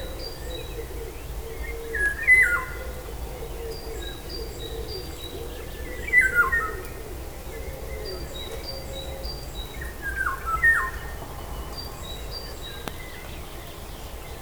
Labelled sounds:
Eurasian Golden Oriole (Oriolus oriolus)
- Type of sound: song